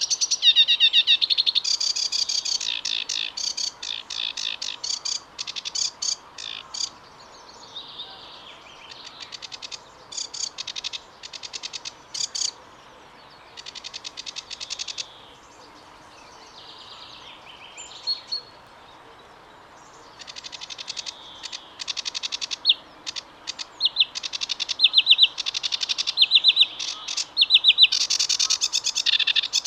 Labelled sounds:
Sedge Warbler (Acrocephalus schoenobaenus)